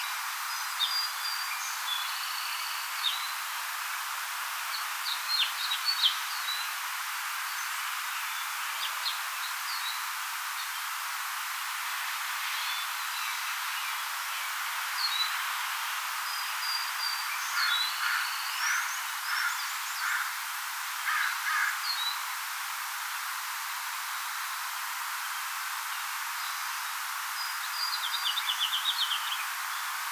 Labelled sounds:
Lesser Goldfinch (Spinus psaltria)
- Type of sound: call
- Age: adult
- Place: 2310 North Wygant Street, North Portland, Multnomah County, Oregon, United States
- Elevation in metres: 60
- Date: 2021-04-27 09:41